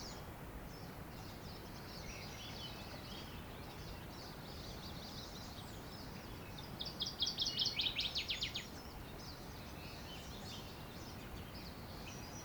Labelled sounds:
Northern Waterthrush (Parkesia noveboracensis)
- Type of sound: song
- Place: Bowman Lake GNP, Flathead County, Montana, United States
- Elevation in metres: 1200
- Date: 2016-06-16 21:24